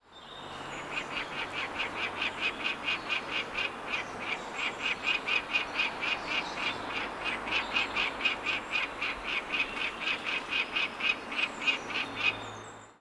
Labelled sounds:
Peregrine Falcon (Falco peregrinus)
- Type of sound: alarm call
- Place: Larroque, Tarn, Occitanie, France
- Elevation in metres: 200
- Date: 2017-02-18 19:35
- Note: Alarming probably because of a nearby Eagle Owl